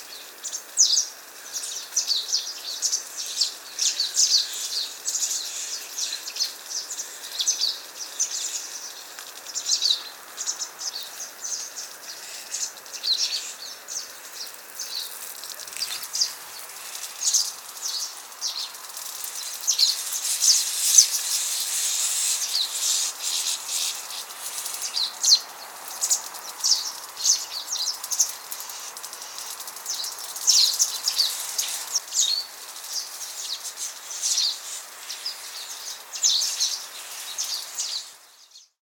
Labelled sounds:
White Wagtail (Motacilla alba)